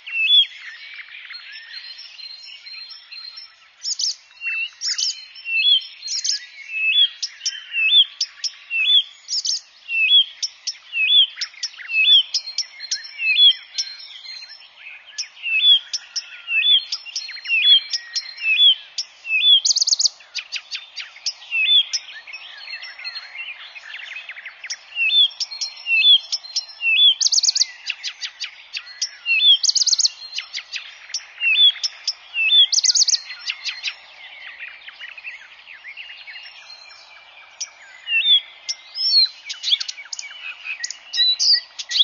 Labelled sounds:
Blyth's Reed Warbler (Acrocephalus dumetorum)